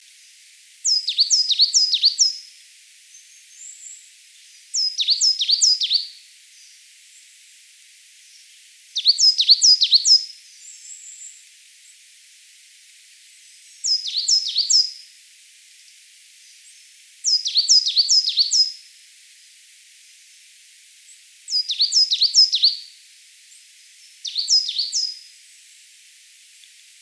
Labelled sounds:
Coal Tit (Periparus ater)
- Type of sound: song
- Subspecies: ater
- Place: Eriz, Thun District, Canton of Bern, Switzerland
- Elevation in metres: 1500
- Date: 2014-08-01 12:00